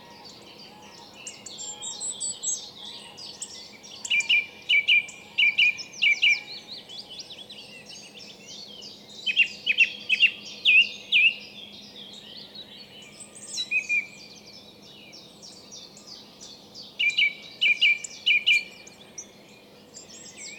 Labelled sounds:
Song Thrush (Turdus philomelos)
- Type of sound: song